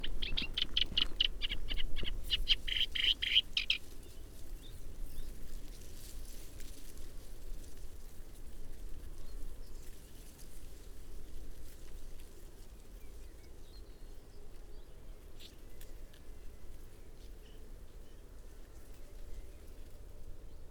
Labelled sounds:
Eurasian Reed Warbler (Acrocephalus scirpaceus)
- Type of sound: song
- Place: Sedgemoor, Somerset, England, United Kingdom
- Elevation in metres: 0
- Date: 2017-05-12 11:42